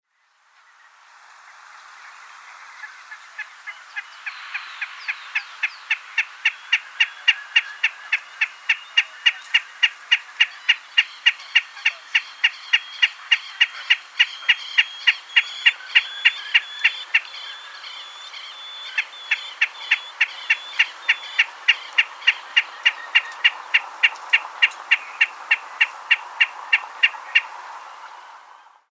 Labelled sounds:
Magellanic Snipe (Gallinago magellanica)
- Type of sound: song
- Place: Punta Arenas, XII Region, Chile
- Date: 1999-11-13